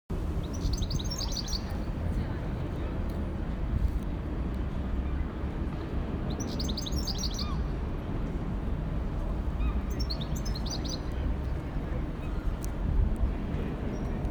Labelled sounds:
European Goldfinch (Carduelis carduelis)
- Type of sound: song
- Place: Royal Borough of Greenwich (near London), Greater London, England, United Kingdom
- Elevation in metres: 10
- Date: 2017-04-29 14:00
- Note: Singing in a tree in a pedestrian zone